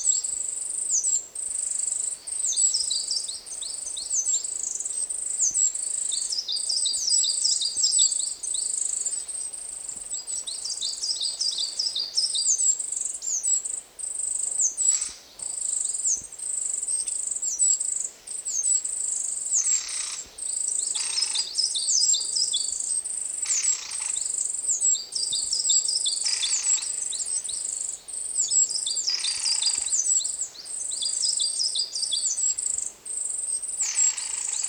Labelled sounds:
Coal Tit (Periparus ater)